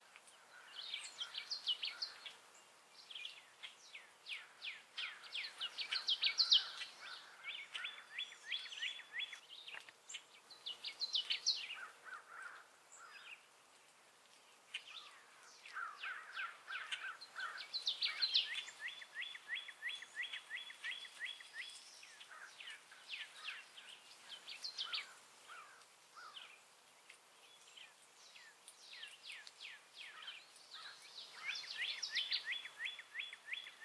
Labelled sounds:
Connecticut Warbler (Oporornis agilis)
- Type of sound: song
- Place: Nashville, Davidson County, Tennessee, United States
- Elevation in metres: 130
- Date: 2015-05-18 06:30
- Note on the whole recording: Bird found in dense honeysuckle thicket along a paved path along the Cumberland River. Estimated that the bird was within 30 ft of me